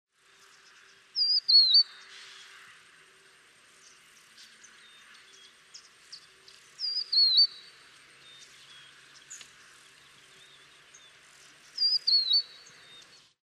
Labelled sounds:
Rufous-naped Lark (Mirafra africana)
- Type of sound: song
- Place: Polokwane Game Reserve, Polokwane, Limpopo, South Africa
- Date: 2013-02-03 17:00